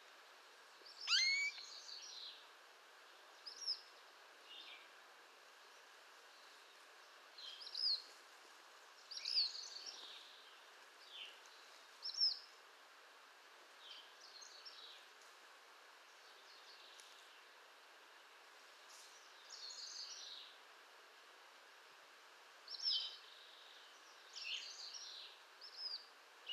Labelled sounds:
Eared Quetzal (Euptilotis neoxenus)